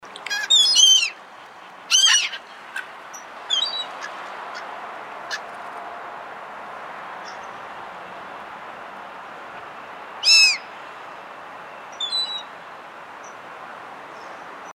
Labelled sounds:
Iceland Gull (Larus glaucoides)
- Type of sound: call
- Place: Muide, Gent, Oost-Vlaanderen, Vlaanderen, Belgium
- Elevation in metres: 10
- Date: 2018-01-29